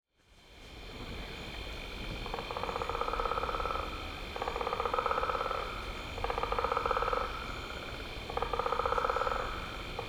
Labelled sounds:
Guttural Toad (Sclerophrys gutturalis)
- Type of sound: advertisement call
- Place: Mogalakwena (near Melk River), Waterberg District Municipality, Limpopo, South Africa
- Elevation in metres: 1200
- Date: 2023-09-10 18:30